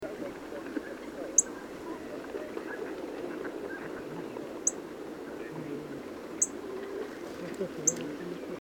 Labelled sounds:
Little Bunting (Emberiza pusilla)
- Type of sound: call
- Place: island Schiermonnikoog, Netherlands
- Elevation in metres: 0
- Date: 2010-10-30 16:19
- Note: Bird seen, perched and in flight